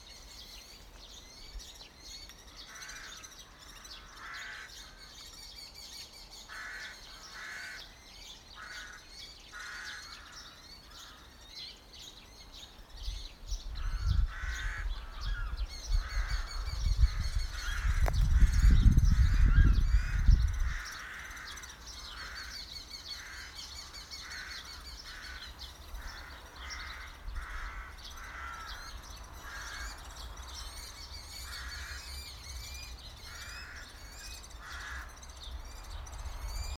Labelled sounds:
Red-footed Falcon (Falco vespertinus)
- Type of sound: call, flight call
- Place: Kunpeszér, Középpeszér (near Kunpeszér), Kunszentmiklós District, Bács-Kiskun, Hungary
- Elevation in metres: 90
- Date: 2019-05-03 11:30